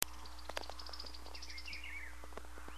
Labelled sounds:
Shiny Cowbird (Molothrus bonariensis)
- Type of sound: call
- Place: Praia do Gamela, Sirinhaem, Pernambuco, Brazil
- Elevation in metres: 0
- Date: 2010-02-16 10:00
- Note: Restinga